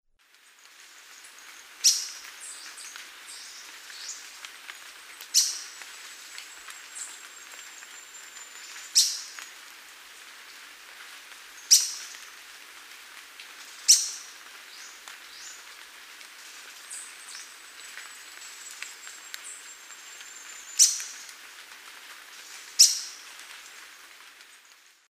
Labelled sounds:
Uniform Treehunter (Thripadectes ignobilis)
- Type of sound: call
- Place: Esmeraldas: Río Negro Chico, S of Alto Tambo, Ecuador
- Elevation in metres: 1100